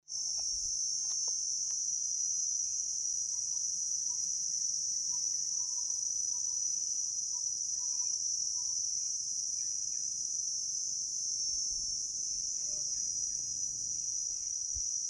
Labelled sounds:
Collared Owlet (Taenioptynx brodiei)
- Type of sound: call, song
- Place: Khao Yai National Park, Nakhon Ratchasima, Thailand
- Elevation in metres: 750
- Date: 2017-07-22 08:35